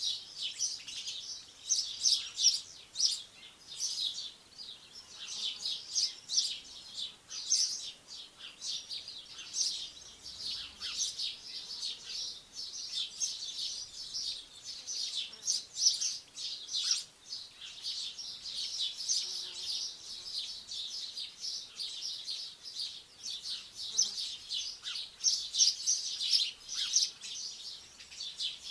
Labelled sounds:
House Sparrow (Passer domesticus)